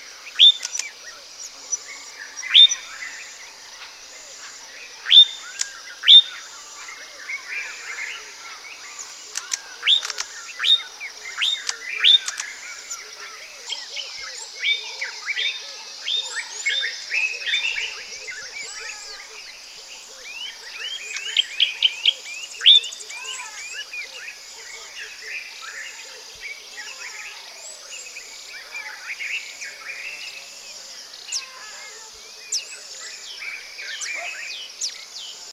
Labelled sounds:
Red-faced Cisticola (Cisticola erythrops)